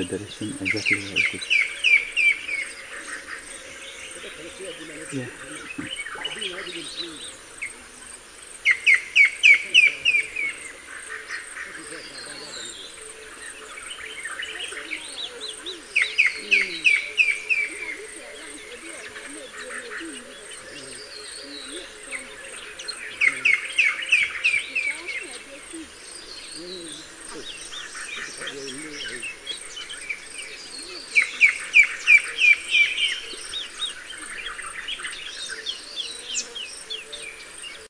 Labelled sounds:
Blue-breasted Kingfisher (Halcyon malimbica)
- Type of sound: song